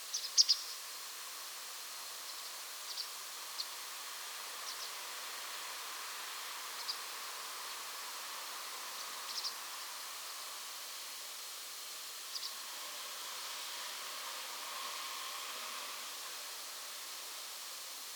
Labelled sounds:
White Wagtail (Motacilla alba)
- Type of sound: nocturnal flight call